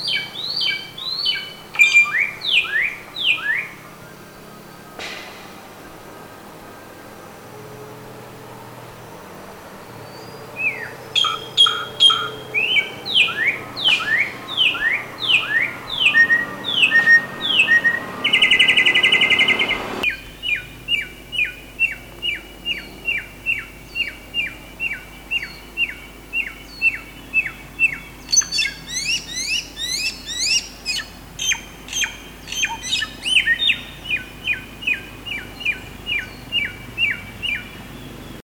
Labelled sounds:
Bare-throated Whistler (Pachycephala nudigula)
- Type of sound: song